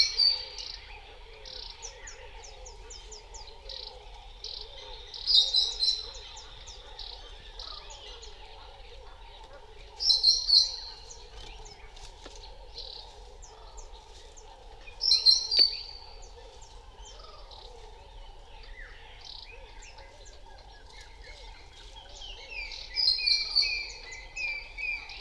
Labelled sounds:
Meyer's Parrot (Poicephalus meyeri)
- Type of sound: call